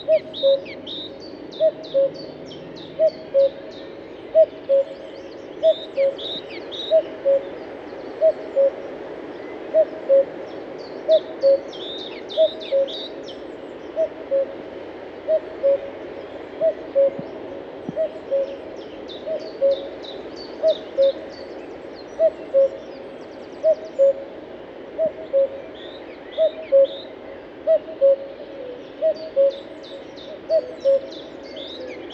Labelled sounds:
Common Cuckoo (Cuculus canorus)
- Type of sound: song